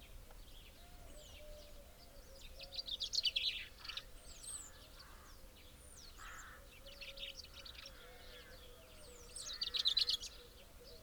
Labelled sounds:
Common Chaffinch (Fringilla coelebs)
- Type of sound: subsong